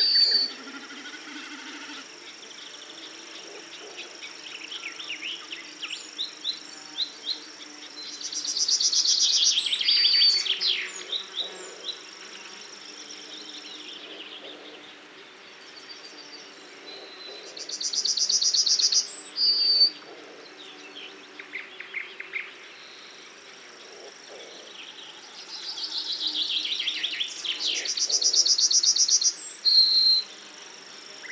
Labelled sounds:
Yellowhammer (Emberiza citrinella)
- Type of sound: song